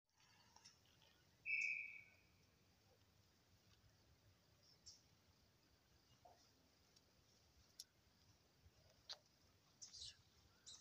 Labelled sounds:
Brown Tinamou (Crypturellus obsoletus)
- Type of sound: duet
- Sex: female, male
- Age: adult
- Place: São Francisco do Sul, Santa Catarina, Brazil
- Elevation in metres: 20
- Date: 2022-07-30 17:30